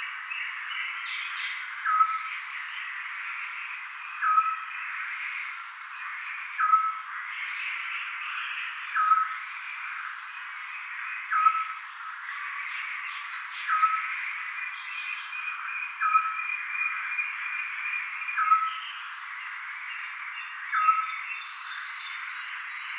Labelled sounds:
Eurasian Scops Owl (Otus scops)
- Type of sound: song